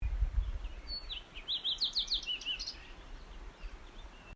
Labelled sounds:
Thick-billed Fox Sparrow (Passerella megarhyncha)
- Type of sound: song
- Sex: male
- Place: Swauger Creek, Mono County, California, United States
- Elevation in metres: 2600
- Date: 2016-06-09 18:30
- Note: Same bird as XC322257, slightly different song. Singing from tops of low riparian willow shrubs in an aspen dominated canyon flanked by sagebrush and medium density conifers on the hillsides. Bird was about 35' away